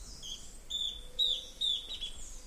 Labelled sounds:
Coiba Spinetail (Cranioleuca dissita)
- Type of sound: call
- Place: Los Pozos Trail, Coiba Island, Coiba National Park, Veraguas, Panama
- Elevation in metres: 10
- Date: 2009-07-28